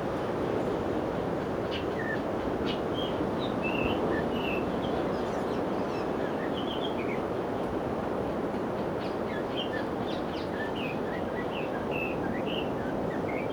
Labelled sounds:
Seychelles Warbler (Acrocephalus sechellensis)